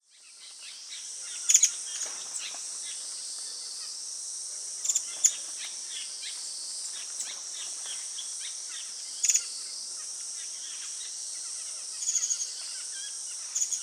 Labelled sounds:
Rufous Sibia (Heterophasia capistrata)
- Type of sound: call
- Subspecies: nigriceps
- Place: Kalsee Eco-Lodge, Annapurna, Pokhara, Nepal
- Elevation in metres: 1900
- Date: 2023-10-29 09:29